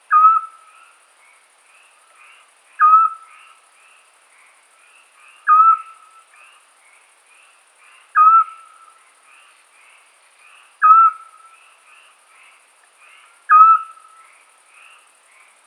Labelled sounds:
Eurasian Scops Owl (Otus scops)
- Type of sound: song
- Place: Hyères, Var, Provence-Alpes-Côte d'Azur, France
- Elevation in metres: 60
- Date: 2017-06-20 23:00